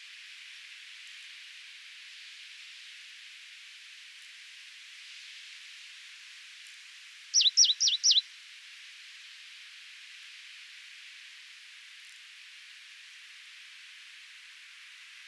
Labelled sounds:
Dusky Warbler (Phylloscopus fuscatus)
- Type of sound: song